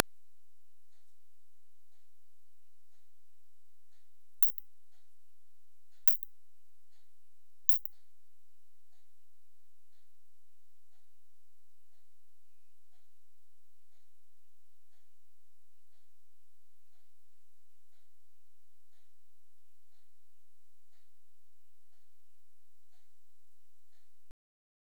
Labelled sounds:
Limnos Bush-cricket (Isophya lemnotica)
- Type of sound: ? calling song
- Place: Aegaean Islands: Limnos, Island of Lemnos, 15-25 v 2015, coll. Luc Willemse, location:, Greece
- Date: 2015-05-26 00:42